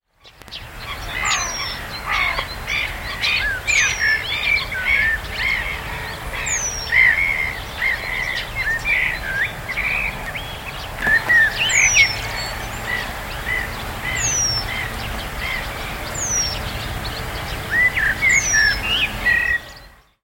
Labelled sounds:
Eurasian Penduline Tit (Remiz pendulinus)
- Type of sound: call
- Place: Kiessee Tornitz, Salzlandkreis, Sachsen-Anhalt, Germany
- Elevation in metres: 50
- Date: 2014-04-12 18:00